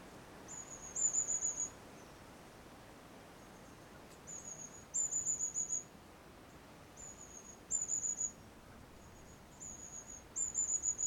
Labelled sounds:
Long-tailed Tit (Aegithalos caudatus)
- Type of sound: call
- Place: Cherwell District, Oxfordshire, England, United Kingdom
- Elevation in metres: 60
- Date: 2022-07-31 07:10
- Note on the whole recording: Flock of at least 4 birds. Shrub line. No edit